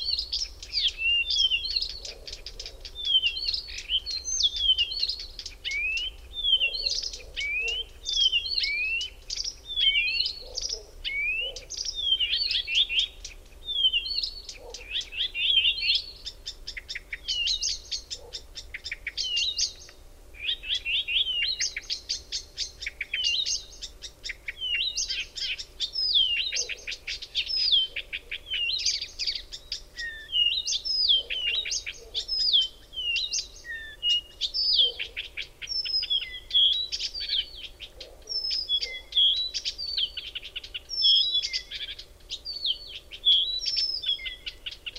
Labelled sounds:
Blyth's Reed Warbler (Acrocephalus dumetorum)